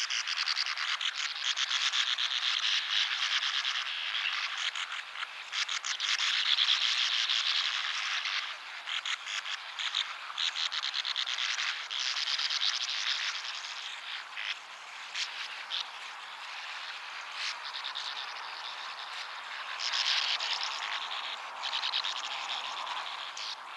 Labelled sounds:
Sand Martin (Riparia riparia)